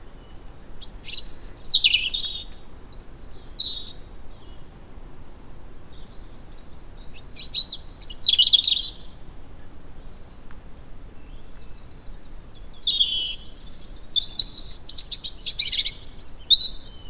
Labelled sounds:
European Robin (Erithacus rubecula)
- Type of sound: song